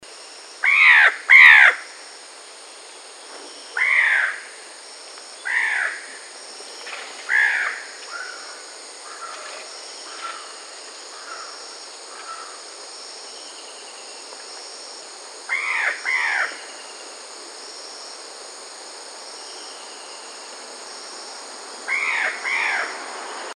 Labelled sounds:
Small Crow (Corvus samarensis)
- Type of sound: call, flight call
- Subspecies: samarensis
- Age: adult
- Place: Near waterfall trail, Samar National Park, Eastern Visayas, Philippines
- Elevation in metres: 190
- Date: 2020-02-22 07:48